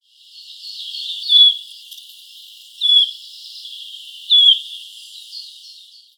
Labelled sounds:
Wood Warbler (Phylloscopus sibilatrix)
- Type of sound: call
- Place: Riesewohld, Dithmarschen, Schleswig-Holstein, V, Germany
- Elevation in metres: 40
- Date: 2013-06-02 11:08